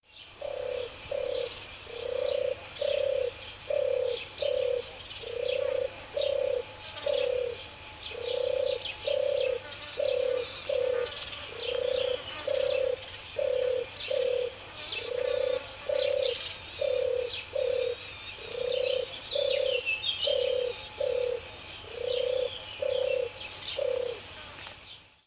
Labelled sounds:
European Turtle Dove (Streptopelia turtur)
- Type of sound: song
- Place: Torano, TE, Italy
- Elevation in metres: 190
- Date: 2016-07-29 19:00
- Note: Singing from a willow tree